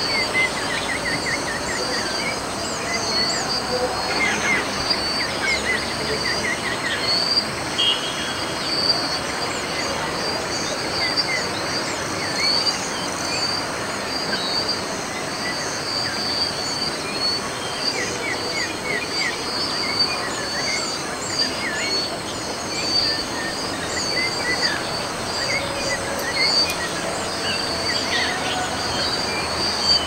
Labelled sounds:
Snowy-crowned Robin-Chat (Cossypha niveicapilla)
- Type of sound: song